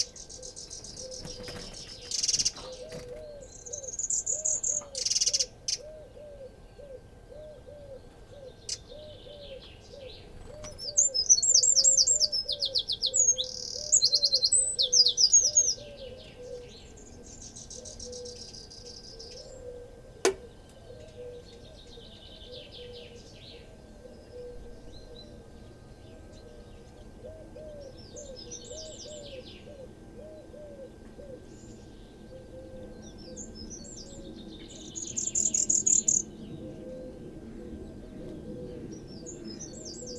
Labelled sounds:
Eurasian Wren (Troglodytes troglodytes)